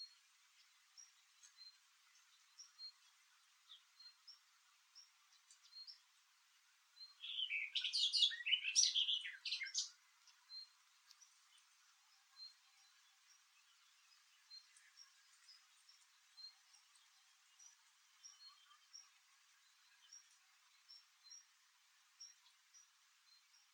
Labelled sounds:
Barred Warbler (Curruca nisoria)
- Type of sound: song